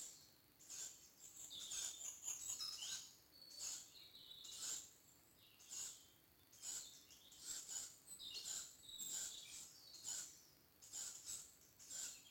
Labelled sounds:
Tawny Owl (Strix aluco)